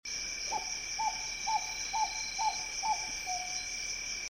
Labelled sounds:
Rainforest Scops Owl (Otus rutilus)
- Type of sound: call
- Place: Montagne d'Ambre National Park, Madagascar
- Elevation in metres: 1100
- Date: 2015-12-13 19:30
- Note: Amber Mt birds seem to have a distinct dialect to those further south, the call seems deeper and slower and this single call has an extra syllable at the end, given occasionally